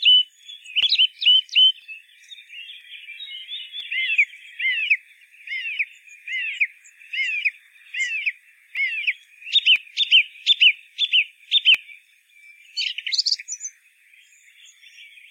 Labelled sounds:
Song Thrush (Turdus philomelos)
- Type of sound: song